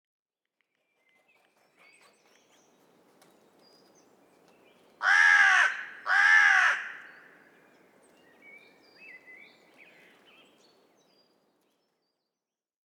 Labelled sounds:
Carrion Crow (Corvus corone)
- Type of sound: call
- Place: Sierra de Cazorla Comarca (near Cazorla), Jaén, Andalucía, Spain
- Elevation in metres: 1400
- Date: 2018-04-17 09:30